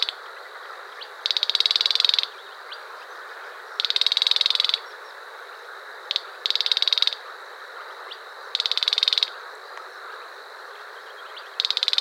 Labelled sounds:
Baillon's Crake (Zapornia pusilla)
- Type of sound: song